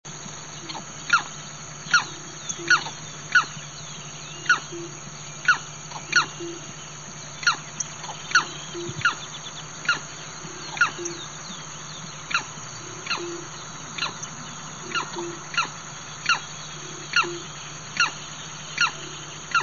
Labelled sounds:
Limpkin (Aramus guarauna)
- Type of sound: call
- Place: Estancia S. Juan Poriahu, Corrientes, Argentina
- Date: 1992-11-11 6:30